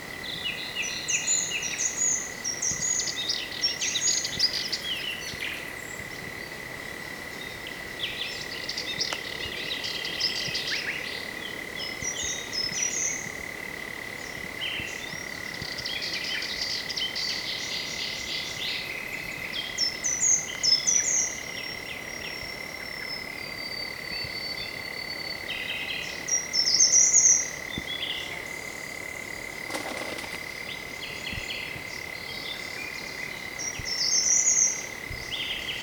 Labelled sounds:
Short-toed Treecreeper (Certhia brachydactyla)
- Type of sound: song
- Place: Vila Nova de Cacela (near Tavira), Vila Real de Santo António, Faro, Portugal
- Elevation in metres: 0
- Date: 2019-05-04 20:29